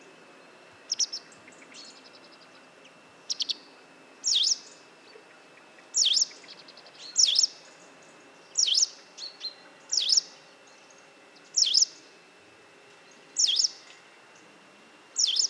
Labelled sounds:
White Wagtail (Motacilla alba)
- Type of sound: call
- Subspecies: alba
- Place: Gänsbrunnen, Thal District, Canton of Solothurn, Switzerland
- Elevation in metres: 950
- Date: 2015-10-08 08:38